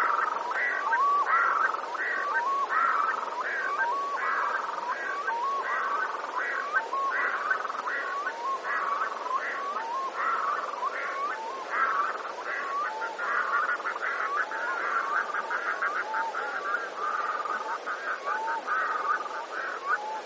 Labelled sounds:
Red-throated Loon (Gavia stellata)
- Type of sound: call